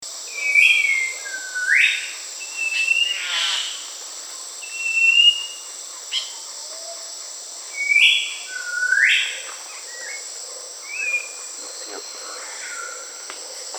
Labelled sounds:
Biak Monarch (Symposiachrus brehmii)
- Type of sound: call
- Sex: male
- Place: Biak, Papua Barat (West Papua), Indonesia
- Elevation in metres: 120
- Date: 2013-07-16 08:36
- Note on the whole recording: Same male as XC167007